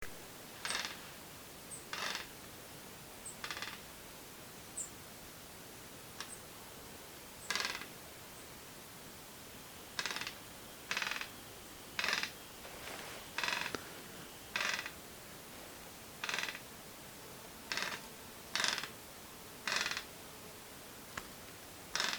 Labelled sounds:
Black-billed Mountain Toucan (Andigena nigrirostris)
- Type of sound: song
- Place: Andes, Antioquia, Mesenia Santa Ines, Colombia
- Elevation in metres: 2600
- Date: 2014-06-28 09:00